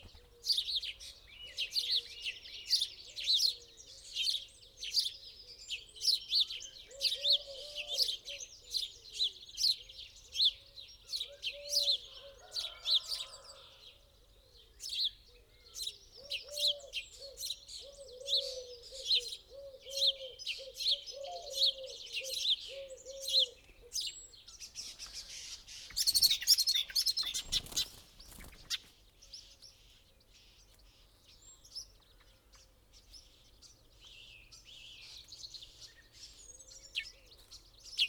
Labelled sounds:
House Sparrow (Passer domesticus)
- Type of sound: call